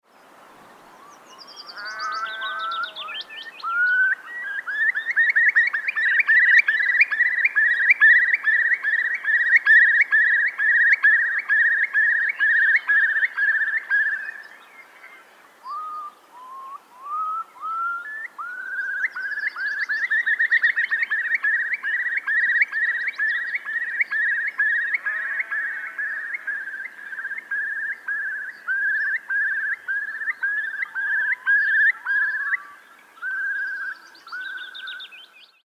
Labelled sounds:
Eurasian Curlew (Numenius arquata)
- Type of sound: song
- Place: Vestvågøy, Nordland, Norway
- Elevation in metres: 20
- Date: 2018-06-02